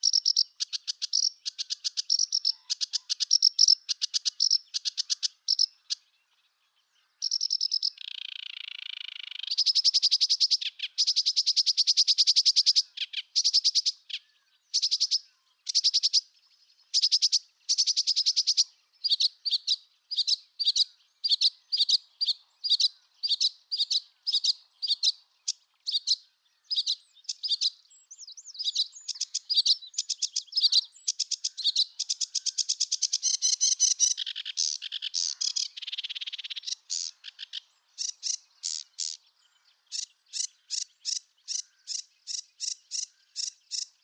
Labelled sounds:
Sedge Warbler (Acrocephalus schoenobaenus)
- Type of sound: song